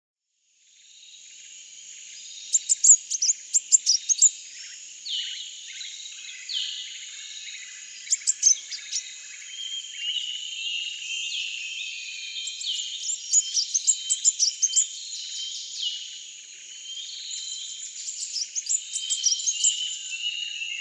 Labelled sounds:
Crimson Sunbird (Aethopyga siparaja)